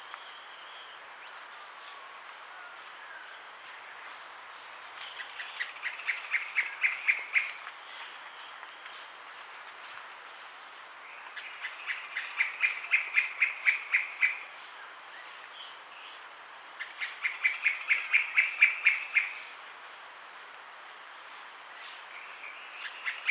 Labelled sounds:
White-collared Foliage-gleaner (Anabazenops fuscus)
- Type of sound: song